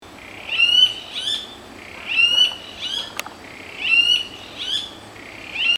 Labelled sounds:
Blackish Rail (Pardirallus nigricans)
- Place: Km 04 - Laurentino - Santa Catarina, Brazil
- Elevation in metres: 350
- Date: 2008-11-02 18:45